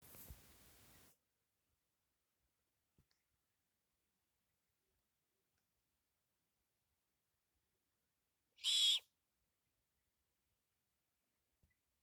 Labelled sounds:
Great Horned Owl (Bubo virginianus)
- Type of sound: call
- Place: Murillo, Tolima, Colombia
- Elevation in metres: 3900
- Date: 2018-02-03 18:30
- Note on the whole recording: Younger individual, calling for an adult